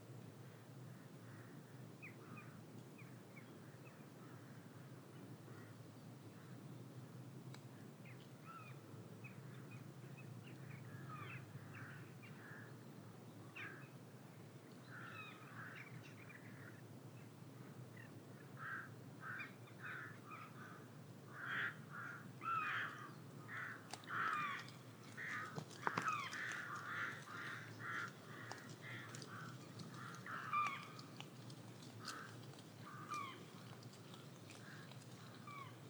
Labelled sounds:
Rook (Corvus frugilegus)
- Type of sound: call, flight call
- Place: Bobingen / Schwettinger -in Bayern, Germany
- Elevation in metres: 516
- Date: 2022-11-06